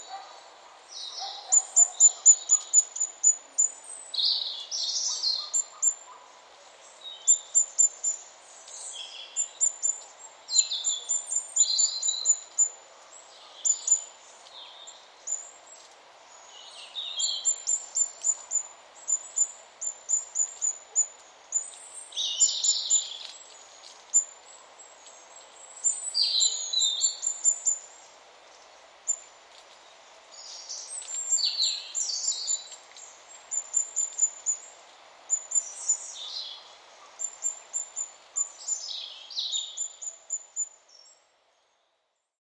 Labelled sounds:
Common Firecrest (Regulus ignicapilla)